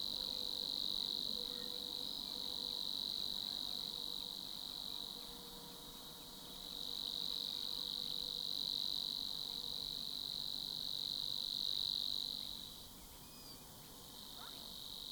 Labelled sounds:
Savi's Warbler (Locustella luscinioides)
- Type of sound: song